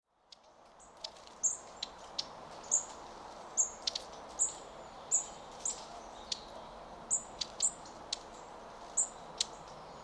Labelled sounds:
Long-tailed Tit (Aegithalos caudatus)
- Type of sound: call
- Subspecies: taiti
- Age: adult, juvenile
- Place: Xinzo, Brión, A Coruña, Galicia, Spain
- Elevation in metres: 100
- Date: 2022-10-29 19:30
- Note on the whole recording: Clicking calls and sharp trisyllabic calls of a group